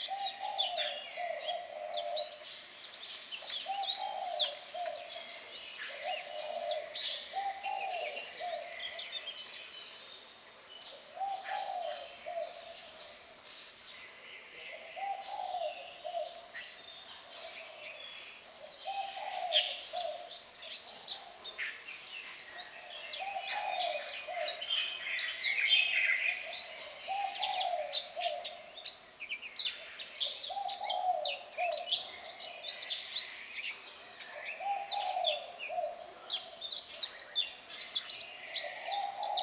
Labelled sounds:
Swinhoe's White-eye (Zosterops simplex)